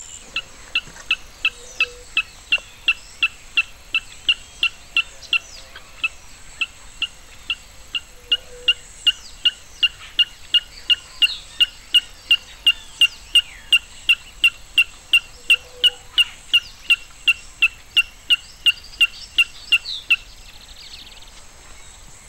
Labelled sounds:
Paint-billed Crake (Neocrex erythrops)
- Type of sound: song
- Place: Tucupita area, Delta Amac, Venezuela
- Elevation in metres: 20
- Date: 2003-08-02 17:00
- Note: ID certainty 100%. (Archiv. tape 175 side A track 26 seq. C)